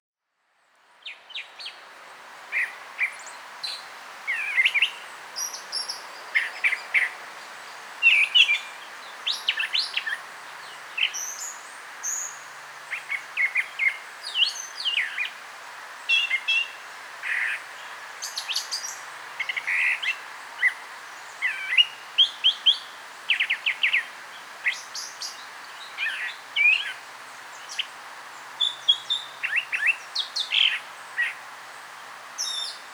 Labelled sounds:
Brown Thrasher (Toxostoma rufum)
- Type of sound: song
- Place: Orlando, Orange County, Florida, United States
- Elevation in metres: 30
- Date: 2024-05-02 10:17
- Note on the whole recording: Natural song with high-pass filter for traffic noise